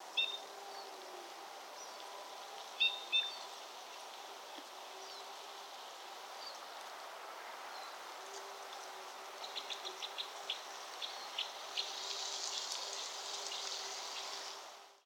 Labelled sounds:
Two-barred Crossbill (Loxia leucoptera)
- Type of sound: call
- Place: Umeå Municipality, Västerbottens län, Sweden
- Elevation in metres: 150
- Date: 2019-10-06 12:00